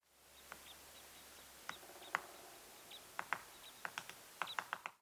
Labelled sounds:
Red Crossbill (Loxia curvirostra)
- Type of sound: flight call
- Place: Kanaküla, Saarde Parish, Pärnu maakond, Estonia
- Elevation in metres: 40
- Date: 2020-03-22 06:30